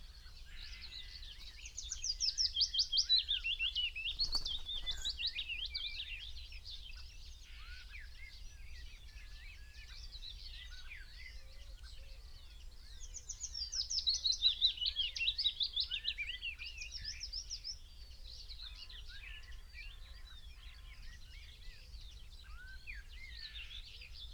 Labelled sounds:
Willow Warbler (Phylloscopus trochilus)
- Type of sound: song
- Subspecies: trochilus
- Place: Ryedale District, (near Helperthorpe), North Yorkshire, England, United Kingdom
- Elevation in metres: 80
- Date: 2020-06-15 05:57